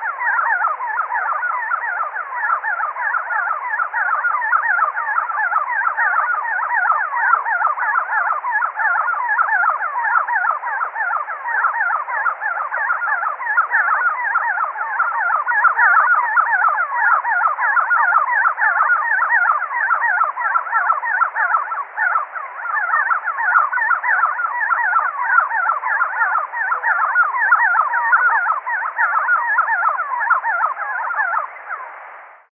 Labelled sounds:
Puna Tinamou (Tinamotis pentlandii)
- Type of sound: song